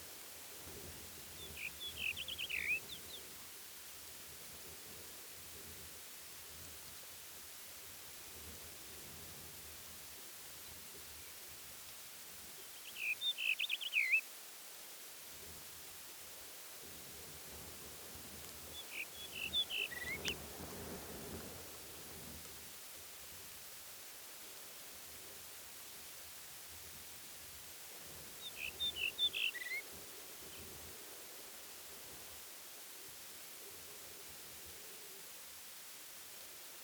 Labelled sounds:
Common Rock Thrush (Monticola saxatilis)